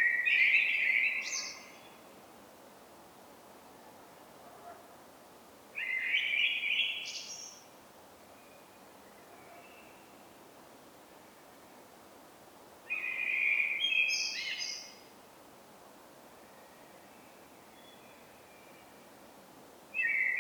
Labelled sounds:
Common Blackbird (Turdus merula)